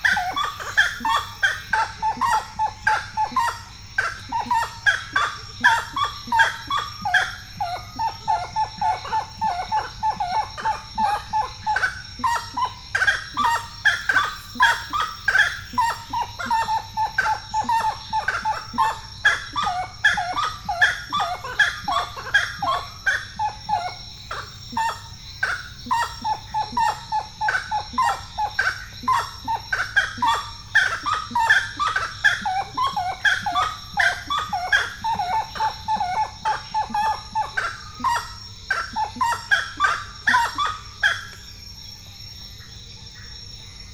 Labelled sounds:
Grey-cowled Wood Rail (Aramides cajaneus)
- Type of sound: song